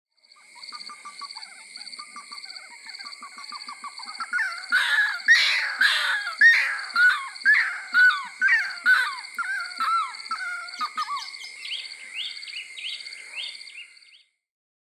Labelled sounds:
Pale-vented Bush-hen (Amaurornis moluccana)
- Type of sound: song
- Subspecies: ruficrissa
- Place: Julatten, Mareeba Shire, Queensland, Australia
- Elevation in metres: 460
- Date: 2020-01-15 18:30